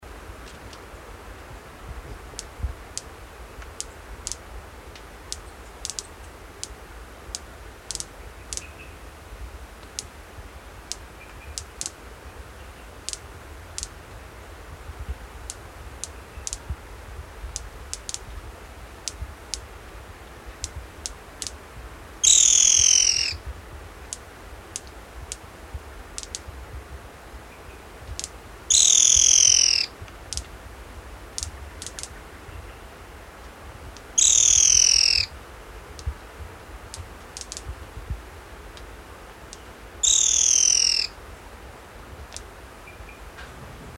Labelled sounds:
Rufous-headed Pygmy Tyrant (Pseudotriccus ruficeps)
- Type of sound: call
- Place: Zamora-Chinchipe: Reserva Tapichalaca, Ecuador
- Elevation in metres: 2450
- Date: 2004-02-02 10:00